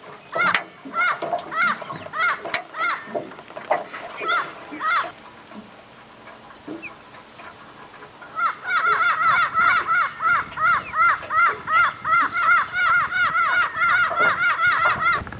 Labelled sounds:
Turquoise-fronted Amazon (Amazona aestiva)
- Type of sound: duet, song
- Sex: female, male
- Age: adult
- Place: Santa Rita do Novo Destino, Goiás, Chácara Jayrson, Brazil
- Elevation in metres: 500
- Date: 2022-07-31 9:08